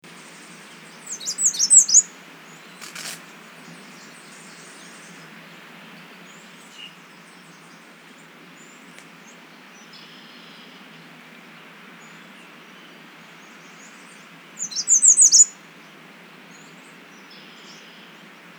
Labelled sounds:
American Redstart (Setophaga ruticilla)
- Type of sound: song
- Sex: male
- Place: Montrose Point Bird Sanctuary, Chicago, Cook County, Illinois, United States
- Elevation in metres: 180
- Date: 2017-05-20 07:47
- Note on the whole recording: First-year male